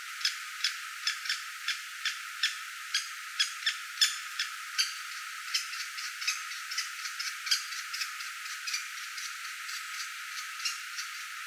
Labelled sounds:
Grey-headed Woodpecker (Picus canus)